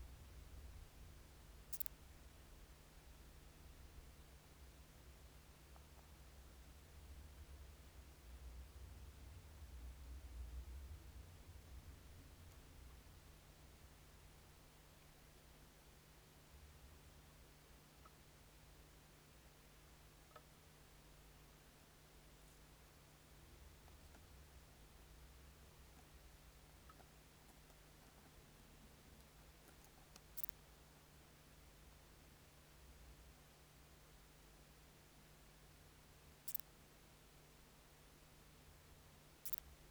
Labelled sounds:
Calabrian Speckled Bush-cricket (Leptophyes calabra)
- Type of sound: calling song